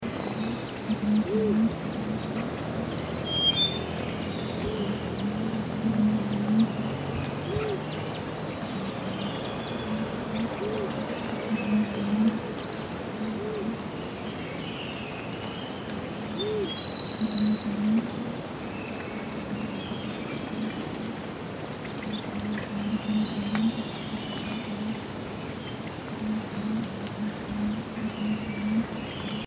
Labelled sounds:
Dark-backed Imperial Pigeon (Ducula lacernulata)
- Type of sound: call, song
- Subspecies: sasakensis
- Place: Flores: above Ruteng town, Indonesia
- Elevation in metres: 2100
- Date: 2012-08-13 12:10
- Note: Probably the same bird as on XC121832